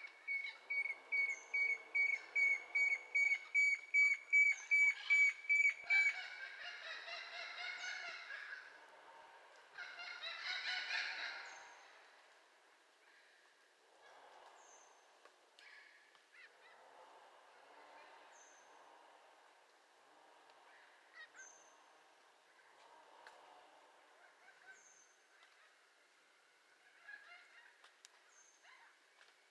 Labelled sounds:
Eared Quetzal (Euptilotis neoxenus)
- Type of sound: song